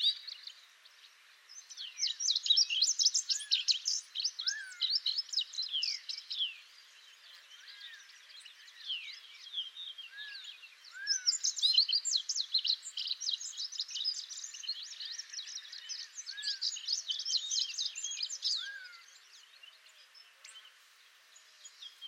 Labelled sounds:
Lazuli Bunting (Passerina amoena)
- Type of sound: song